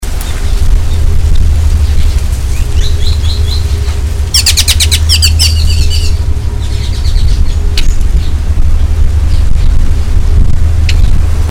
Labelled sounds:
Carib Grackle (Quiscalus lugubris)
- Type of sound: song
- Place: Cabo de la Vela (Guajira), Colombia
- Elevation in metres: 50
- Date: 2005-07-26 08:00